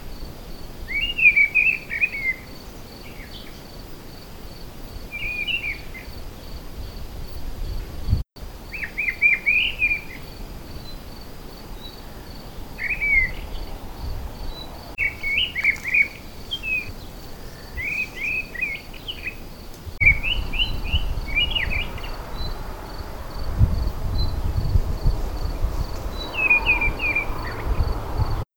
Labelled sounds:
Mistle Thrush (Turdus viscivorus)
- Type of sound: song
- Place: Yahyalı, Kayseri, Turkey
- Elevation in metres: 1400
- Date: 2018-05-28 17:30